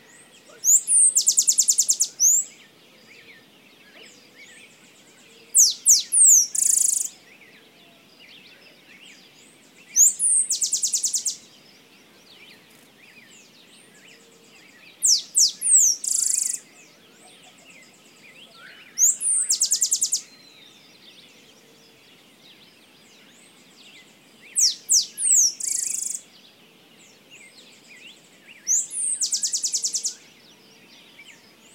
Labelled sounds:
Black-capped Sparrow (Arremon abeillei)
- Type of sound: song